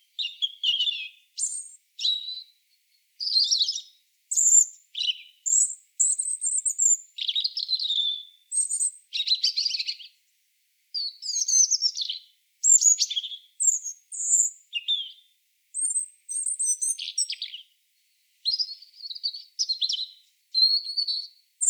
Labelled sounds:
European Robin (Erithacus rubecula)